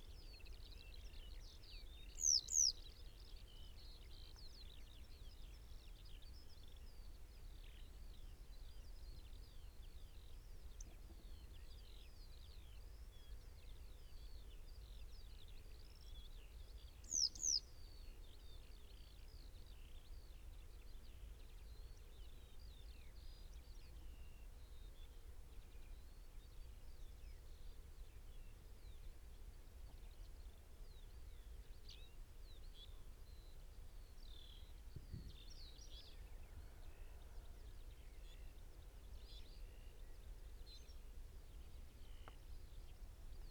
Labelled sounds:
Western Yellow Wagtail (Motacilla flava)